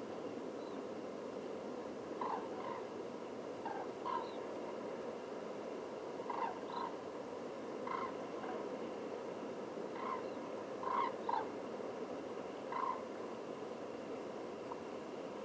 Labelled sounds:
Common Crane (Grus grus)
- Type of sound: nocturnal flight call